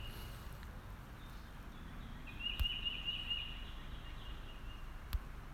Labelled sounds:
Tufted Titmouse (Baeolophus bicolor)
- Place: Donegal Township (near Stahlstown), Westmoreland County, Pennsylvania, United States
- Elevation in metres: 550
- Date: 2021-04-07 14:00
- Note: The recording was not modified Hardwood forest at Youghiogheny river bank, bird located high in the canopy